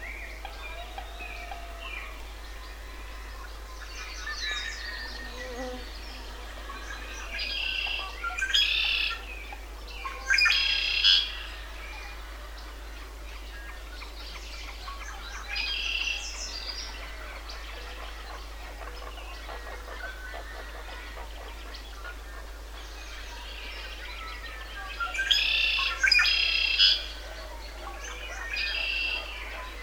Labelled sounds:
Red-winged Blackbird (Agelaius phoeniceus)
- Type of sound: song